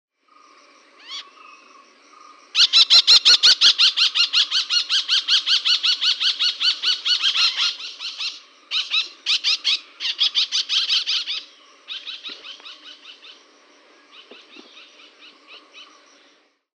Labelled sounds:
Blue-winged Parakeet (Psittacula columboides)
- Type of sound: call
- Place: Periyar Tiger Reserve--Thekkady, Idukki County, Kerala, India
- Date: 2017-04-13 8:30